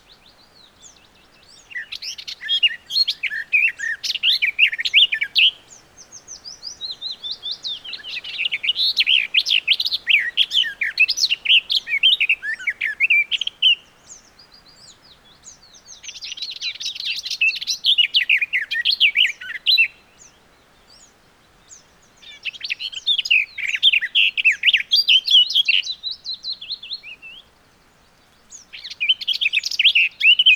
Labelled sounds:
Garden Warbler (Sylvia borin)